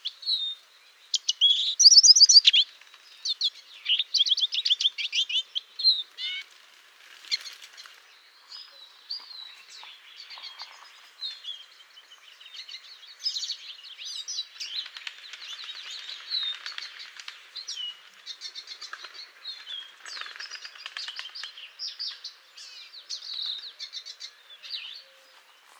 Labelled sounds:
Lesser Goldfinch (Spinus psaltria)
- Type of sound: song